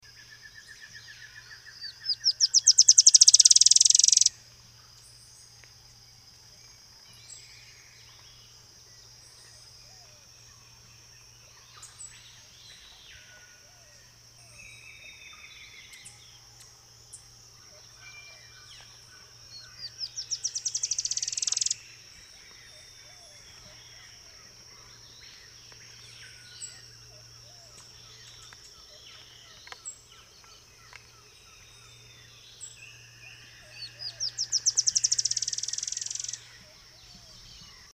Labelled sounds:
Chestnut-shouldered Antwren (Euchrepomis humeralis)
- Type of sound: song
- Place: Yasuní Research Station, Parque Nacional Yasuní, Orellana, Ecuador
- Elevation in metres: 250
- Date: 2010-08-18 06:50